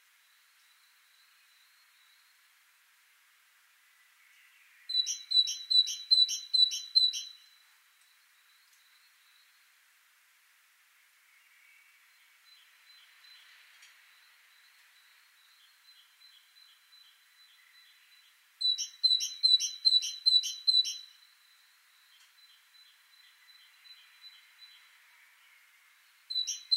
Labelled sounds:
Great Tit (Parus major)
- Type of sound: song